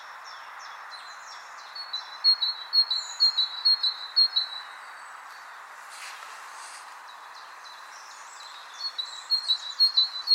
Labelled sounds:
Great Tit (Parus major)
- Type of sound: song